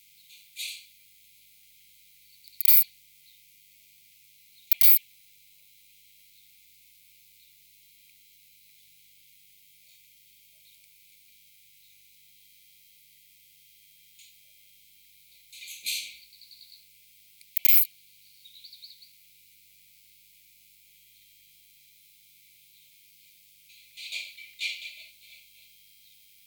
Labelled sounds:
Cyprian Plump Bush-cricket (Isophya mavromoustakisi)
- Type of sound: calling song